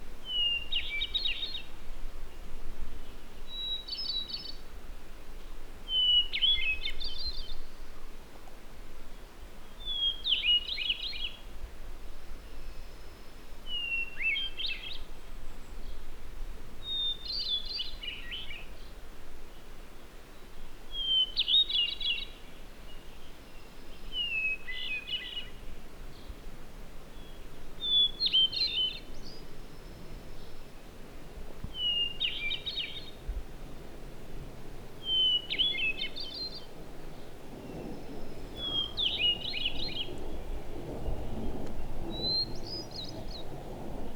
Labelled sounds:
Hermit Thrush (Catharus guttatus)
- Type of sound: song
- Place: Yuba Pass, California, United States
- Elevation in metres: 2050
- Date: 2010-06-16 09:50